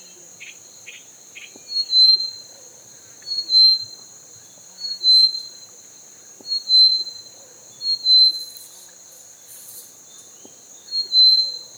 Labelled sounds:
Jameson's Wattle-eye (Platysteira jamesoni)